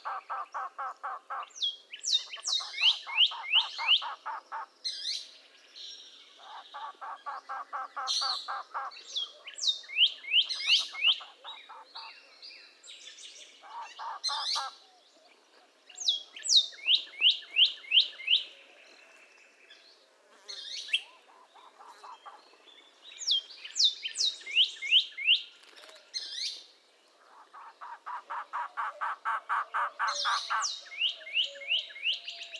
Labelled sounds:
Elegant Trogon (Trogon elegans)